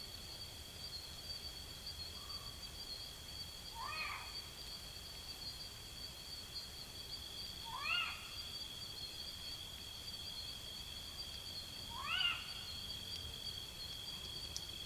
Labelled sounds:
Arabian Scops Owl (Otus pamelae)
- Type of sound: call